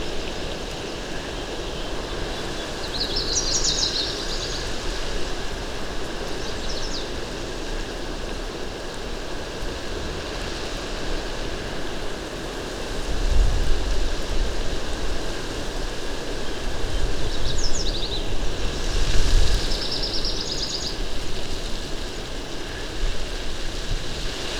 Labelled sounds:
Lucy's Warbler (Leiothlypis luciae)
- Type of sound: song, stream side noise
- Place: Meadow Valley Wash, Lincoln County, Nevada, United States
- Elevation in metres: 950
- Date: 2021-05-11 08:30